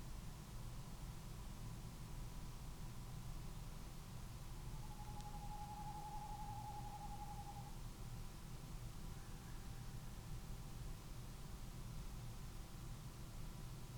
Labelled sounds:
Tawny Owl (Strix aluco)